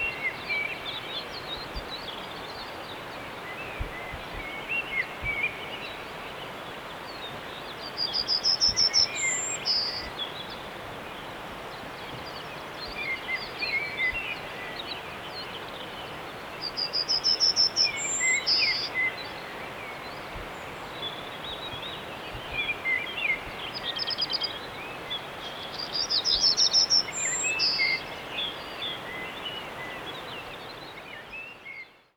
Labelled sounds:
Yellowhammer (Emberiza citrinella)
- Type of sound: song